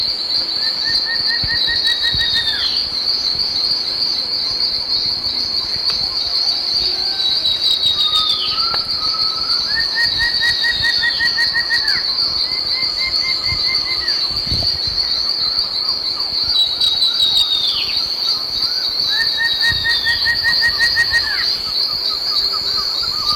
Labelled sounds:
Plain-winged Antshrike (Thamnophilus schistaceus)
- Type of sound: song
- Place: Buena Vista, Santa Cruz, Bolivia
- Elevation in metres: 200
- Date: 1994-12-28 07:30
- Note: ID certainty 100%. (Archiv. tape 25 side A track 23 seq. A)